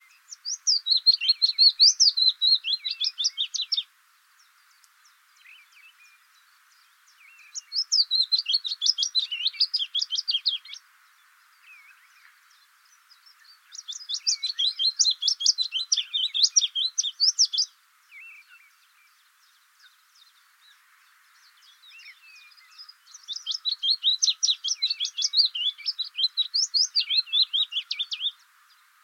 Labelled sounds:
Willow Warbler (Phylloscopus trochilus)
- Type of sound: song
- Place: Bentveld, Zandvoort, Noord-Holland, Netherlands
- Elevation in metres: 0
- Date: 2017-03-28 10:00